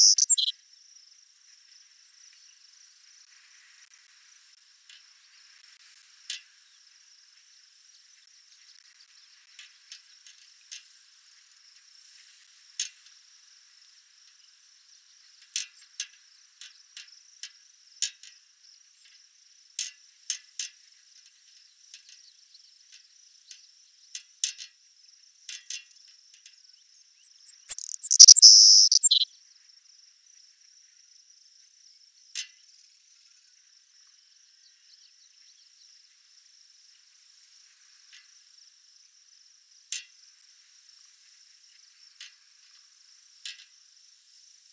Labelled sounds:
Savannah Sparrow (Passerculus sandwichensis)
- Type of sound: song